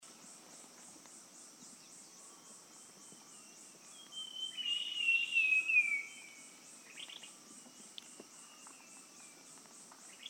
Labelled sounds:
Grey Sibia (Heterophasia gracilis)
- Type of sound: call
- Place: Khonoma, Nagaland, India
- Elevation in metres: 1000
- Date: 2018-11-05 09:30
- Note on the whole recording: The bird was calling from the middle of the bush where there were lots of Crested Finchbills